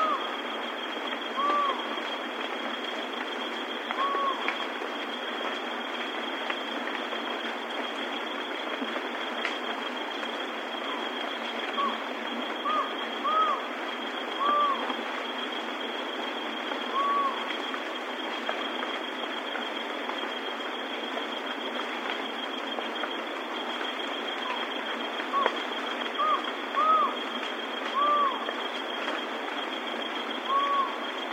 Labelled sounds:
Collared Forest Falcon (Micrastur semitorquatus)
- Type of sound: song